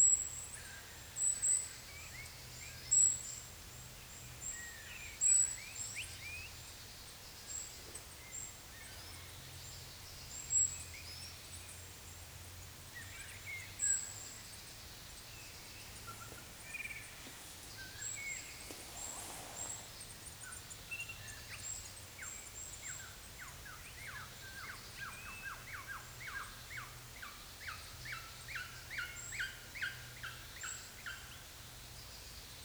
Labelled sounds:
Eurasian Pygmy Owl (Glaucidium passerinum)
- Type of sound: call
- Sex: female, male
- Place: Arrondissement de Dijon (near Saint-Jean-de-Bœuf), Côte-d'Or, Bourgogne-Franche-Comté, France
- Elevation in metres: 500
- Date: 2023-02-19 17:30
- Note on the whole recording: Mating. Approximate location